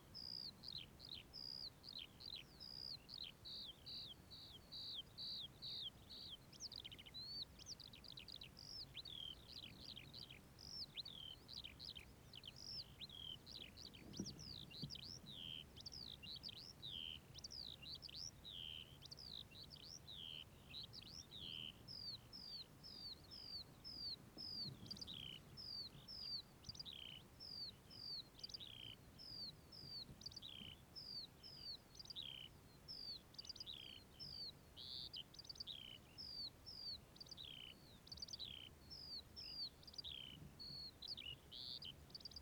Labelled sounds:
Eurasian Skylark (Alauda arvensis)
- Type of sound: song